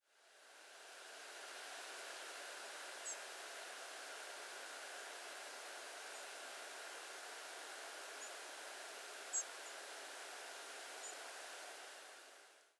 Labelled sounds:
European Robin (Erithacus rubecula)
- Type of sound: flight call
- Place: Tychy Hetmańska (near Tychy), Tychy, śląskie, Poland
- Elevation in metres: 260
- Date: 2019-09-25 00:24